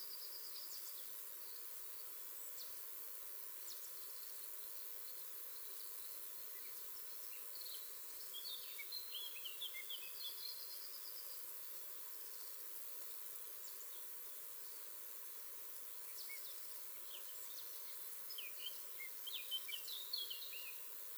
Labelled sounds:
Eurasian Blackcap (Sylvia atricapilla)
- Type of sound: song